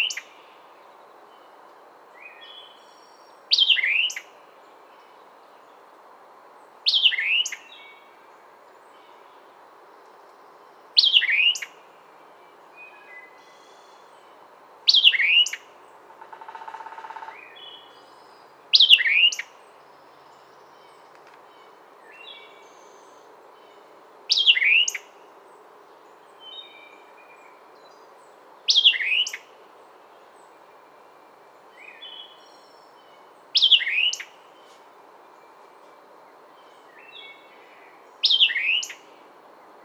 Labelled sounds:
White-eyed Vireo (Vireo griseus)
- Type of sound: song